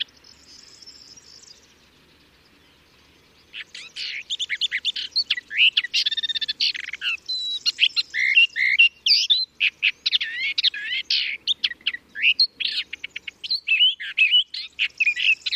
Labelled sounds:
Western Orphean Warbler (Curruca hortensis)
- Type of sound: song